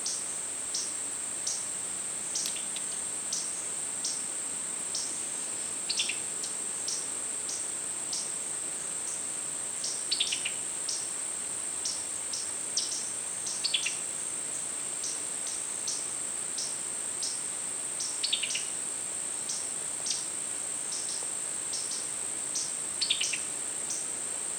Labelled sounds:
Summer Tanager (Piranga rubra)
- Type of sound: call